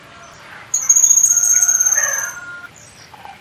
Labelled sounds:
White-wedged Piculet (Picumnus albosquamatus)
- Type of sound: song
- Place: Reserva do Setor Sítio de Recreio Caraíbas-Goiânia, Goiás, Brazil
- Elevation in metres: 750
- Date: 2019-04-17 10:13